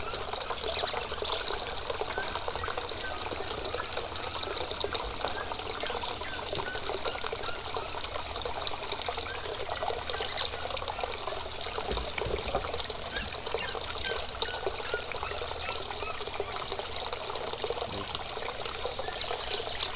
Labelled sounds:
Red-legged Seriema (Cariama cristata)
- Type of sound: song
- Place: South of Pocone, Mato Grosso, Brazil
- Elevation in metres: 120
- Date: 1993-11-16
- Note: Creek in foreground